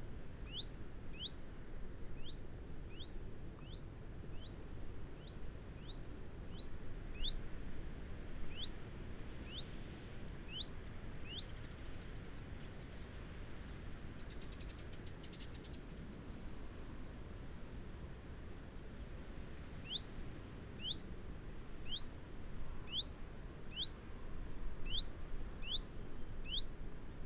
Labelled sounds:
Common Chiffchaff (Phylloscopus collybita)
- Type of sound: call